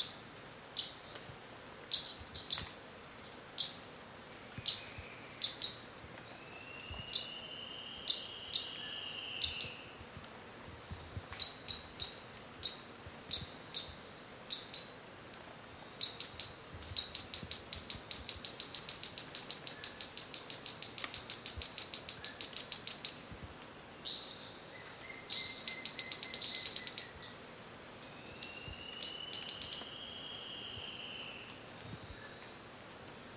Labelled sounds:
Yellow-lored Tody-Flycatcher (Todirostrum poliocephalum)
- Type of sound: song